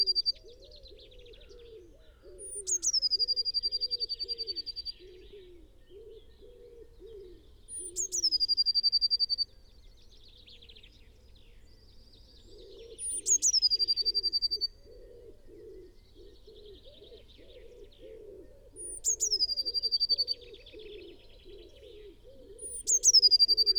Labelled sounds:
Eurasian Blue Tit (Cyanistes caeruleus)
- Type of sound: song
- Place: Ryedale District (near Helperthorpe), North Yorkshire, England, United Kingdom
- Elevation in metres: 90
- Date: 2015-04-19 05:42